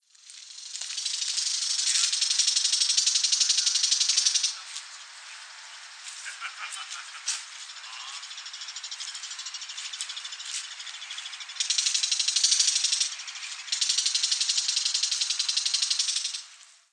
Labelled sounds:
Bull-headed Shrike (Lanius bucephalus)
- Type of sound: call
- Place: Seocheon, Chungcheongnam-do, South Korea
- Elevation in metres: 10
- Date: 2019-10-30 17:30